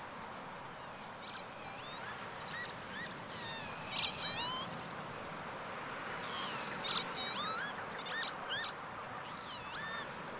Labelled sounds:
Northern Lapwing (Vanellus vanellus)
- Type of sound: nocturnal flight call